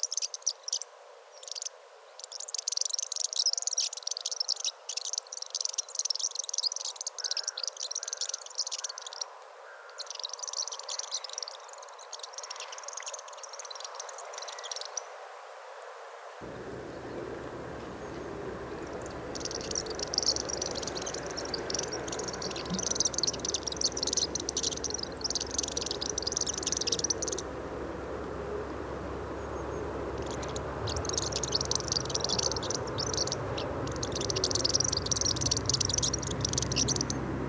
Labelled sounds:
Common Grasshopper Warbler (Locustella naevia)